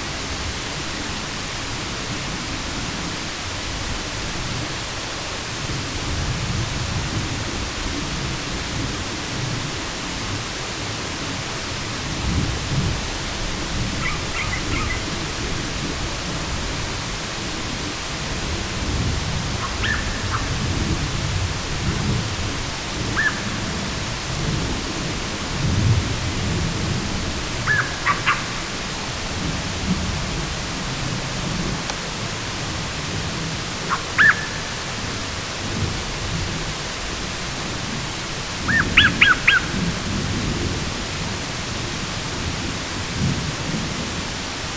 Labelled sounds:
Siberian Jay (Perisoreus infaustus)
- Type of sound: song